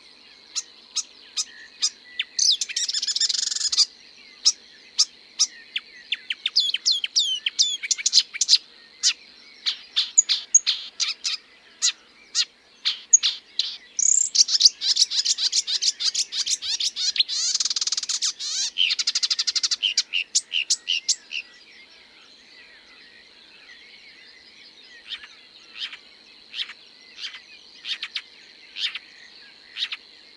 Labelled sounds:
Marsh Warbler (Acrocephalus palustris)
- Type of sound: song